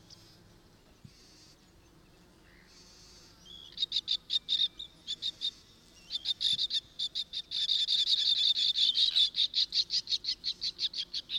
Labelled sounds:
Arctic Tern (Sterna paradisaea)